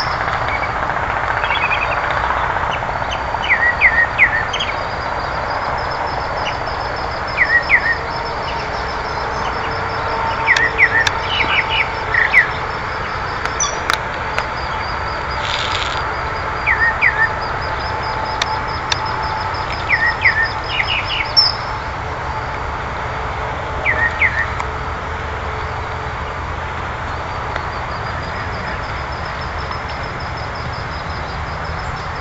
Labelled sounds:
Least Grebe (Tachybaptus dominicus)